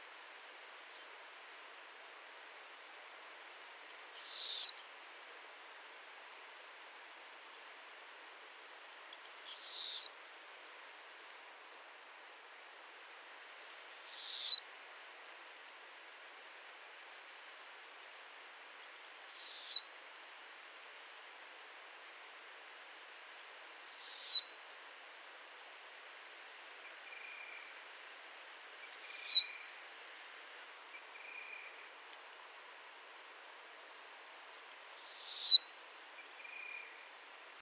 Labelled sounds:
Chestnut-bellied Mountain Tanager (Dubusia castaneoventris)
- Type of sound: song